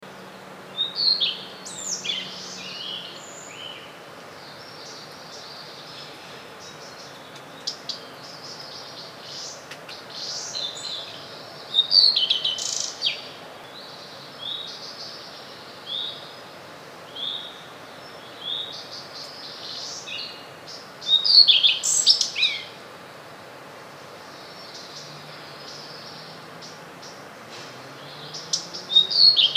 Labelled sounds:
Common Redstart (Phoenicurus phoenicurus)
- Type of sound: alarm call, call, song
- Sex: male
- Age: adult
- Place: Montpellier, Hérault, Occitanie, France
- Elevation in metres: 40
- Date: 2024-04-15 06:21